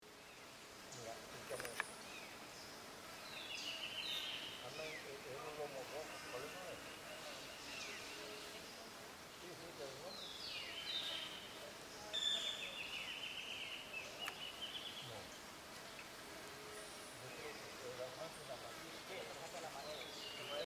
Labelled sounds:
Golden-olive Woodpecker (Colaptes rubiginosus)
- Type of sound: call
- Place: Parque Nacional Sierra de Agalta, sector Talgua, Olancho, Honduras
- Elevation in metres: 650
- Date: 2014-02-12 08:00